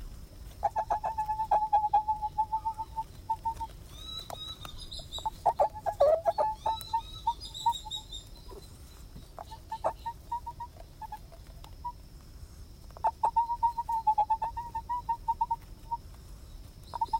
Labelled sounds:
White-necked Petrel (Pterodroma cervicalis)
- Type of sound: call